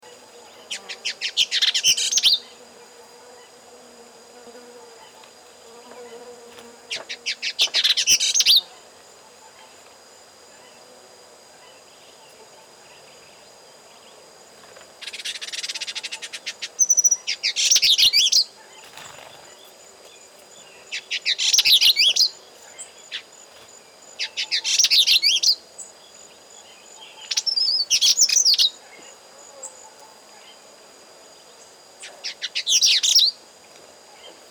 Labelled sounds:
Dusky Indigobird (Vidua funerea)
- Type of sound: call
- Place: Kurisa Moya, Tzaneen, Limpopo, South Africa
- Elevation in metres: 1500
- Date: 2019-01-15 15:30